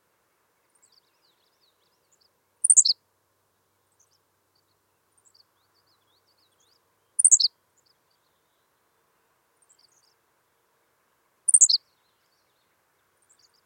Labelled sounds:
Henslow's Sparrow (Centronyx henslowii)
- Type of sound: song